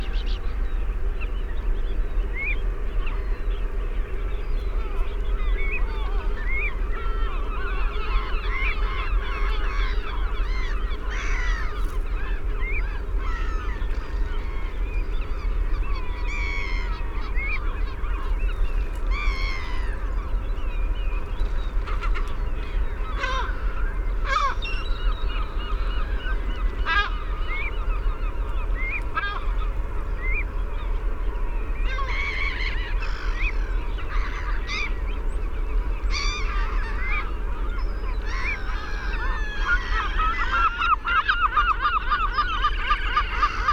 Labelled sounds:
Black-headed Gull (Chroicocephalus ridibundus)
- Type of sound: call
- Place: Suffolk Coastal District (near Gedgrave), Suffolk, England, United Kingdom
- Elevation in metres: 0
- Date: 2000-08-20
- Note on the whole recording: Black-headed gull soundscape ... RSPB Havergate Island ... not filtered ... parabolic ... noisy background